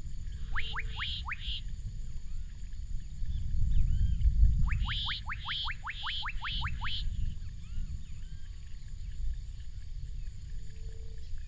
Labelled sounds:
Black-capped Donacobius (Donacobius atricapilla)